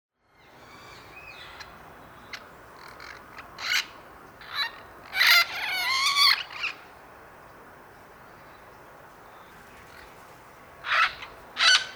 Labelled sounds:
Lilac-crowned Amazon (Amazona finschi)
- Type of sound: call
- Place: Coronado, San Diego County, California, United States
- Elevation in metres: 0
- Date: 2020-03-17 06:38
- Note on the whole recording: five in nearby trees